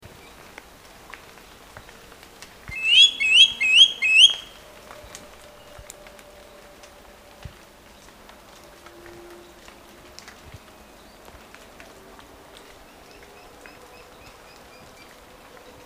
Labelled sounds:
Grey-bellied Hawk (Accipiter poliogaster)
- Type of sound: call
- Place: ECOAN Lodge, Abra Patricia, San Martin, Peru
- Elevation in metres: 2300
- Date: 2012-09-23 07:00